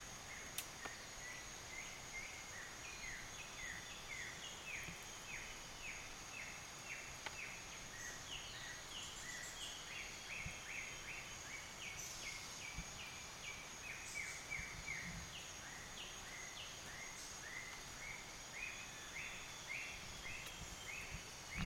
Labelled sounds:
Olive Tanager (Chlorothraupis frenata)
- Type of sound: song
- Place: Manu Learning Center, Madre de Dios, Peru
- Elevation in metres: 500
- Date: 2015-03-03 05:30
- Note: Bird not seen. Only bird calling in the record, fairly complex call. This is an area of foothill terra firma forest. The recording comes from an old secondary forest